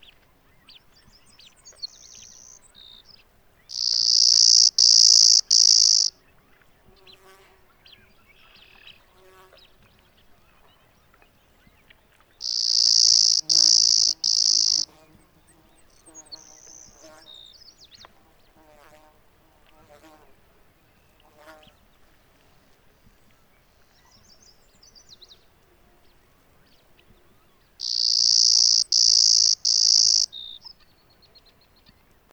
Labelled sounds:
Clay-colored Sparrow (Spizella pallida)
- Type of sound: song